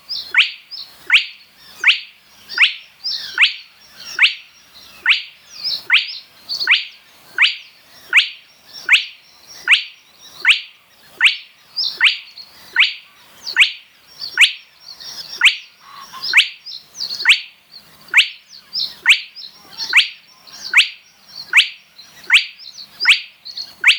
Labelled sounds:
Spotted Crake (Porzana porzana)
- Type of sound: song